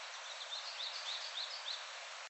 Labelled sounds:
Olive Warbler (Peucedramus taeniatus)
- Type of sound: song
- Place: Hereford, Cochise County, Arizona, United States
- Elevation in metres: 1700
- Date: 2017-05-21 06:15
- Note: Recording filtered and amplified Bird singing from canopy along stream bed above Ramsey Canyon Inn